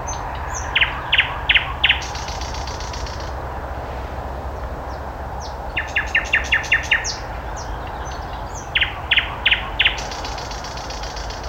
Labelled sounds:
Thrush Nightingale (Luscinia luscinia)
- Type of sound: song